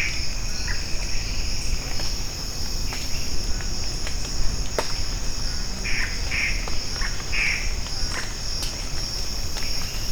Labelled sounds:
Grey Antbird (Cercomacra cinerascens)
- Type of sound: song